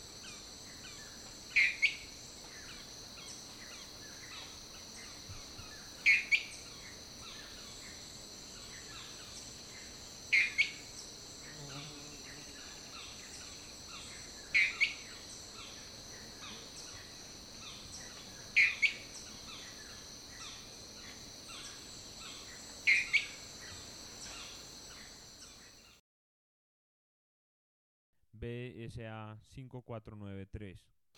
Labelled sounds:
Dwarf Tyrant-Manakin (Tyranneutes stolzmanni)